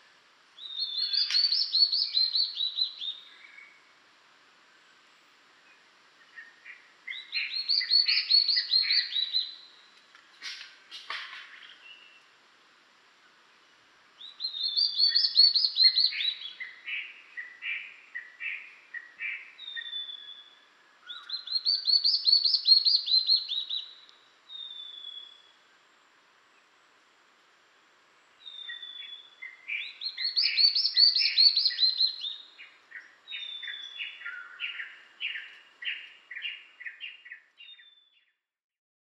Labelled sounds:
Spot-backed Antbird (Hylophylax naevius)
- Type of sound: song